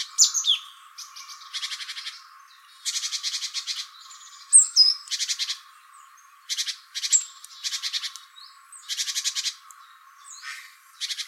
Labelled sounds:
Marsh Tit (Poecile palustris)
- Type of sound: call